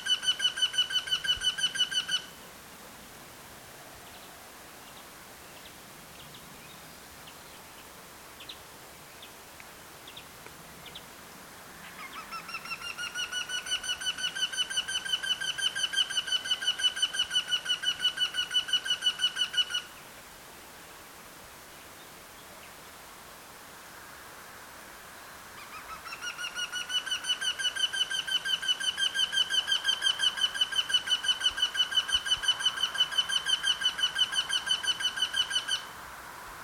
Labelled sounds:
Eurasian Wryneck (Jynx torquilla)
- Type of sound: song